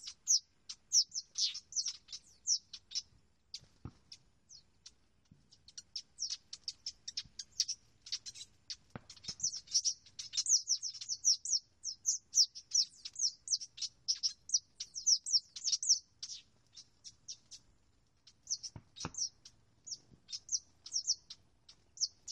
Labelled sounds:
Black-headed Weaver (Ploceus melanocephalus)